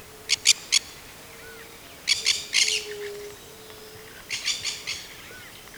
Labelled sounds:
Blaze-winged Parakeet (Pyrrhura devillei)
- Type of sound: flight call, song
- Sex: female, male
- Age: adult
- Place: Bonito, Mato Grosso do Sul, Brazil
- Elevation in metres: 420
- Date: 2023-11-20 06:30